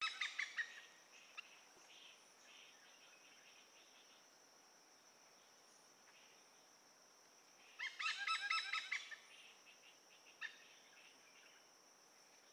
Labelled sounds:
Oriental Pied Hornbill (Anthracoceros albirostris)
- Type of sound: call
- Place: Thailand
- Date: 2023-03-21 08:00